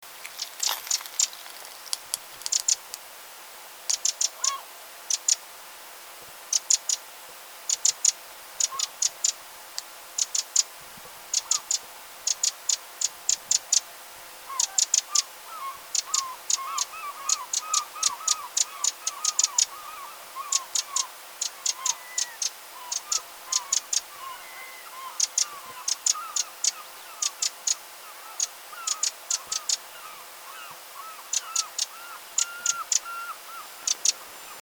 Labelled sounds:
Eurasian Wren (Troglodytes troglodytes)
- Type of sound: alarm call
- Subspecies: indigenus
- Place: Terrington St Clement, Norfolk, United Kingdom
- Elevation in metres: 1
- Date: 2009-12-26